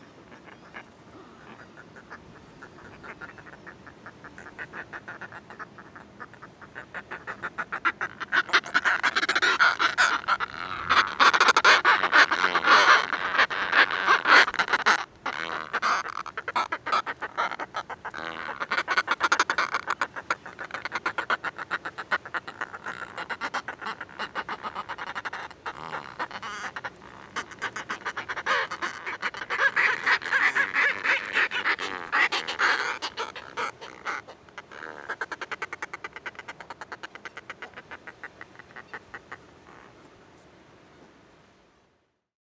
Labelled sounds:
Northern Fulmar (Fulmarus glacialis)
- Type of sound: call